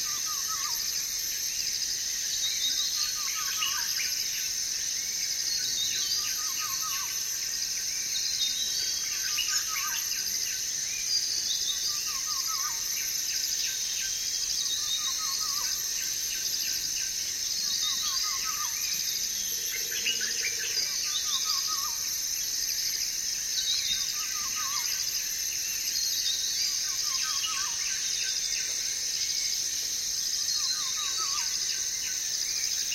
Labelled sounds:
Dark-throated Oriole (Oriolus xanthonotus)
- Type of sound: song